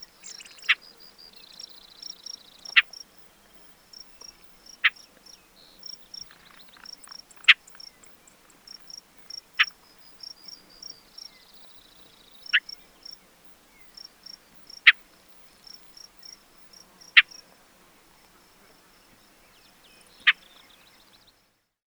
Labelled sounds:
Sage Thrasher (Oreoscoptes montanus)